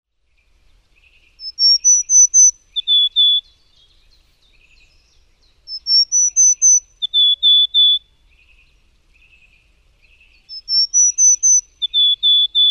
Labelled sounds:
Willow Tit (Poecile montanus)
- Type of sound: song
- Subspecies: salicarius
- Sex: male
- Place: Warszawa, Warszawa, mazowieckie, Poland
- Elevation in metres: 80
- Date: 2018-04-20 14:30
- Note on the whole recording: Unusual motive - unusually skillful bird - and separated from other males own species. same bird XC411591